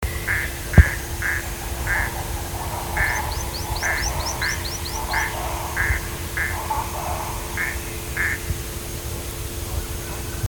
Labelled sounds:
Orange-fronted Barbet (Capito squamatus)
- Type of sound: call
- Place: La Perla, 2km S La Concordia, Pichincha, Ecuador
- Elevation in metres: 400
- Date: 2000-09-30 08:15
- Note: scolding call as on JV Moore Ecuador NW Vol 2 alternate call and Krabbe & Nilsson DVD Birds of Ecuador